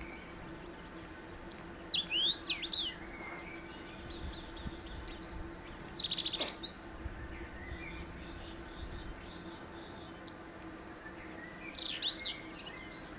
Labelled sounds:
Common Redstart (Phoenicurus phoenicurus)
- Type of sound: song